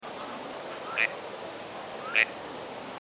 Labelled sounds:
Gadwall (Mareca strepera)
- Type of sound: call
- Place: De Cocksdorp, Texel, Netherlands
- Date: 2009-05-01